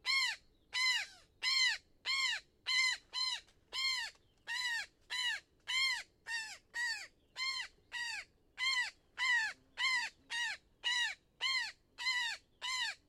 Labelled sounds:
Brown Jay (Psilorhinus morio)
- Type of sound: call